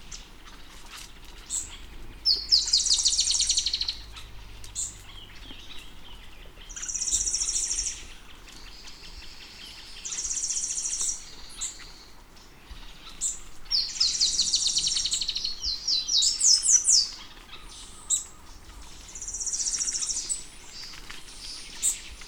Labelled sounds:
Dusky-tailed Antbird (Drymophila malura)
- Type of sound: song